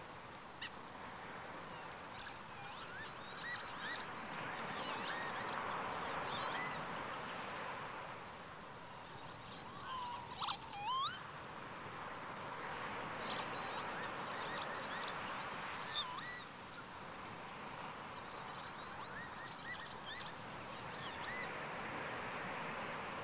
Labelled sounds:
Northern Lapwing (Vanellus vanellus)
- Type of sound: nocturnal flight call